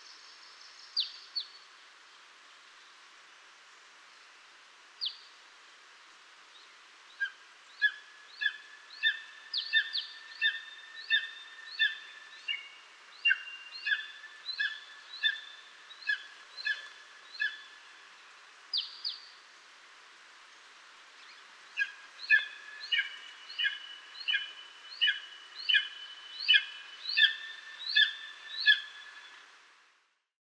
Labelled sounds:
Verreaux's Eagle (Aquila verreauxii)
- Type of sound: call